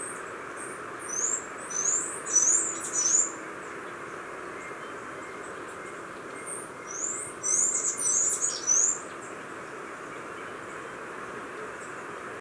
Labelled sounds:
Black-capped Hemispingus (Kleinothraupis atropileus)
- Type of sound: dawn song